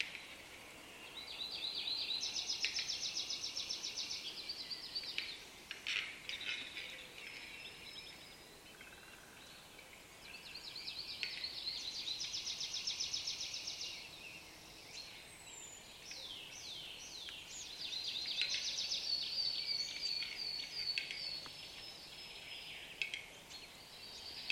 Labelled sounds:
Western Capercaillie (Tetrao urogallus)
- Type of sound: song